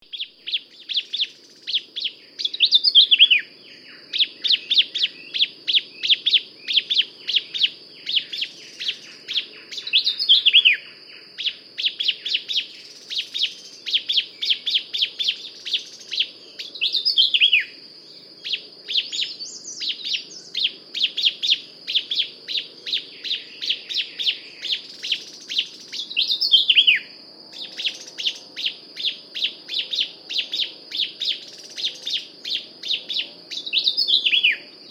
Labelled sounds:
Russet-capped Tesia (Tesia everetti)
- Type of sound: song
- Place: Poco Ranaka, Kabupaten Manggarai Timur, Nusa Tenggara Timur, Indonesia
- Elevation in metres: 2000
- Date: 2017-06-28 07:30